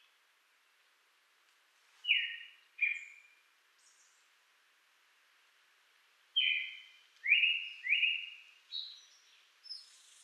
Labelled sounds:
Black Thrush (Turdus infuscatus)
- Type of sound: song